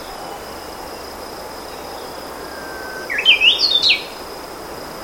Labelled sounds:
Philippine Bush Warbler (Horornis seebohmi)
- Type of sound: song
- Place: Mount Polis, Luzon, Philippines
- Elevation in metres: 2000
- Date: 2016-02-16 09:00